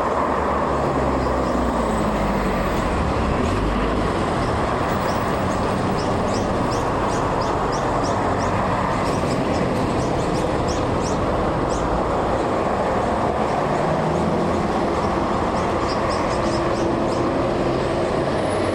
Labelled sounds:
Silver-eared Honeyeater (Lichmera alboauricularis)
- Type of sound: call